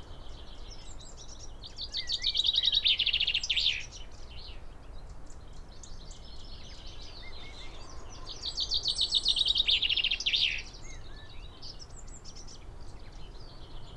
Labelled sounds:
Common Chaffinch (Fringilla coelebs)
- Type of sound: song